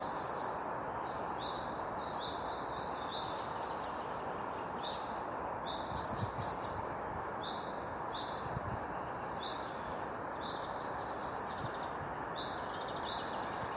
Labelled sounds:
Common Firecrest (Regulus ignicapilla)
- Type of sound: song
- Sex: male
- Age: adult
- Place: Solna, Solna Municipality, Stockholm County, Sweden
- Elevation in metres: 30
- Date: 2022-05-26 14:30